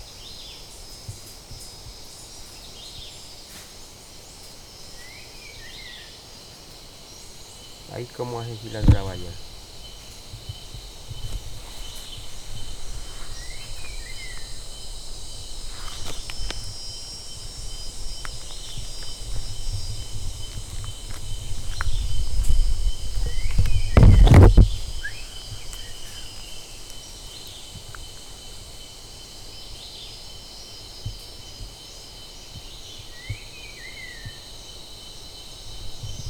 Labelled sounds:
Slate-colored Grosbeak (Saltator grossus)
- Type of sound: song
- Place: am Colombia Altos del Tigre, Villa Garzon Putumayo
- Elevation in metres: 700
- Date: 2012-09-13 9:30